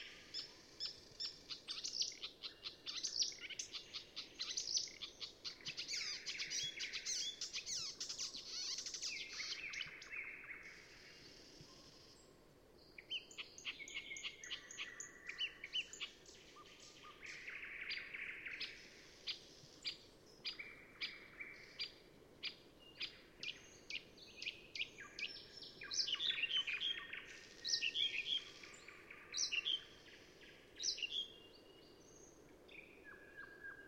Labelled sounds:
Marsh Warbler (Acrocephalus palustris)
- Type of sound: song